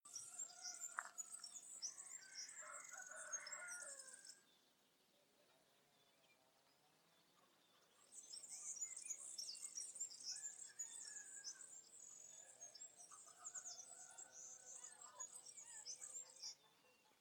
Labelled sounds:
European Serin (Serinus serinus)
- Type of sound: song
- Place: Chania, Crete, Crete, Greece
- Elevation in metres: 200
- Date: 2016-05-14 17:00